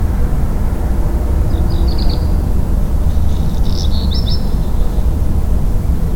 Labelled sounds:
Black Redstart (Phoenicurus ochruros)
- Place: Dziki Park Angielski na Gocławiu (near Warszawa), Warszawa, Mazowieckie, Poland
- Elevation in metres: 80
- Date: 2021-05-13 03:00